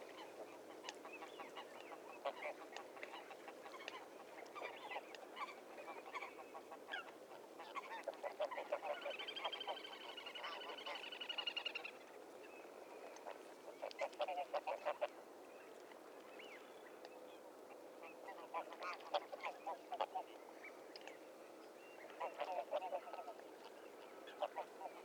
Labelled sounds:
Greylag Goose (Anser anser)